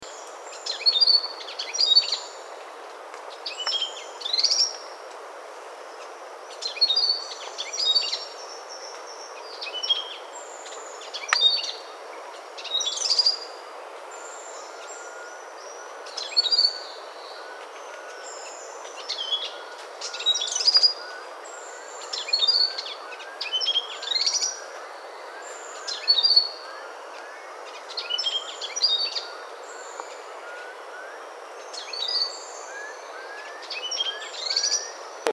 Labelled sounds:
Mountain Tailorbird (Phyllergates cucullatus)
- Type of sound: song
- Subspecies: coronatus
- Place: Eaglenest below Bompu Camp, India
- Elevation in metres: 1300
- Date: 2013-04-29 13:18